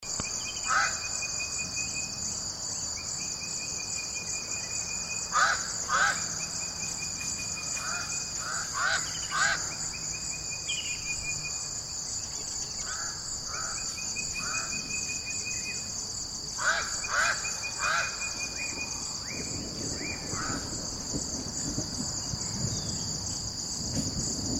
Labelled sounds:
Orange-breasted Bushshrike (Chlorophoneus sulfureopectus)
- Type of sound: song
- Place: Xanadu Farm, Lusaka, Zambia
- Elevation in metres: 1300
- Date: 2014-12-23 17:00